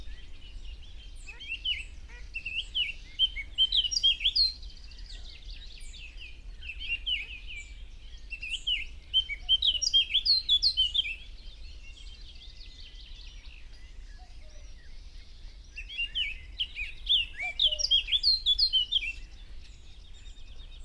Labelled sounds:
Eurasian Blackcap (Sylvia atricapilla)
- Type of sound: song
- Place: Jakubovské rybníky, Slovakia
- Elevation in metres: 147
- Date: 2012-06-06 10:55